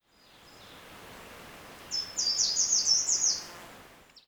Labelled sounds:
Short-toed Treecreeper (Certhia brachydactyla)
- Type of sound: song
- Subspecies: mauritanica
- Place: Ain Draham, Jendouba, Tunisia
- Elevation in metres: 650
- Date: 2015-05-13 11:30